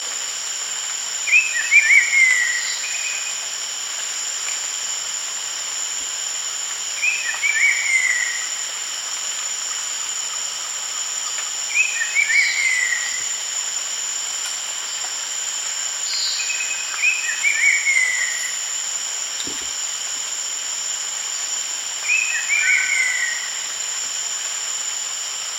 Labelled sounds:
Slate-colored Grosbeak (Saltator grossus)
- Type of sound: song
- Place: 'piste Armontabo', piste de Saut Maripa, Saint-Georges, French Guiana
- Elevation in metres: 90
- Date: 2019-01-26 11:00